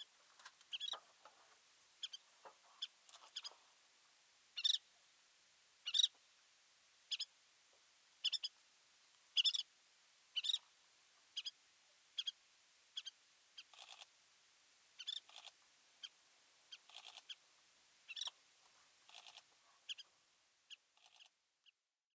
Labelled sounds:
Collared Pratincole (Glareola pratincola)